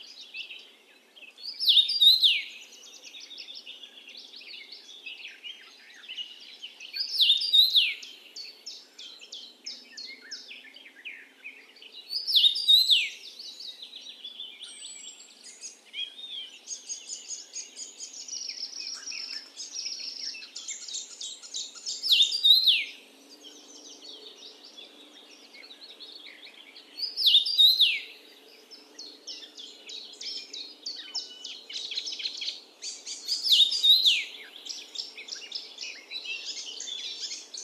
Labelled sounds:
Common Rosefinch (Carpodacus erythrinus)
- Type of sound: song